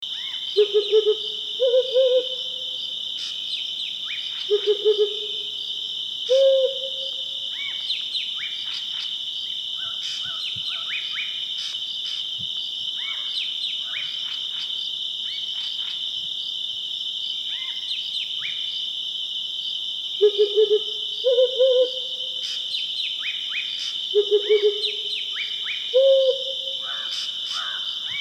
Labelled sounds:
Mottled Wood Owl (Strix ocellata)
- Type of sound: song
- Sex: female, male
- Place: Melghat Tiger Reserve, Maharashtra, India
- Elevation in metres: 650
- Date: 2013-01-31 04:45
- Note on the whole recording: A duet. Subspecies maybe grisescens? Same pair as on XC128102